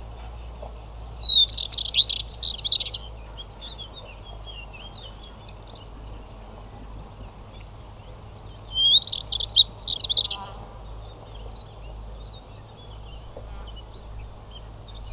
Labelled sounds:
Spectacled Warbler (Curruca conspicillata)
- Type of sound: song